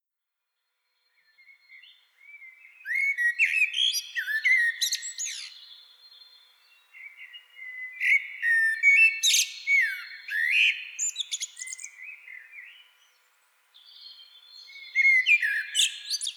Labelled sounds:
Common Blackbird (Turdus merula)
- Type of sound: song
- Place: Essen-Werden, Ruhrgebiet, Nordrhein-Westfalen, Germany
- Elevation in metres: 50
- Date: 2018-04-01 05:32